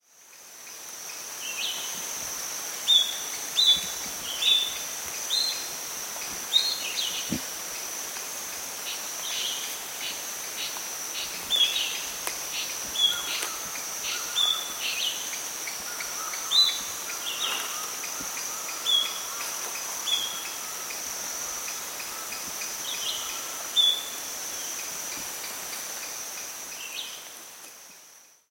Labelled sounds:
Grey-crowned Flatbill (Tolmomyias poliocephalus)
- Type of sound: song
- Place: Roura, Montagne des Chevaux, French Guiana
- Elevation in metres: 110
- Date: 2019-11-02 11:00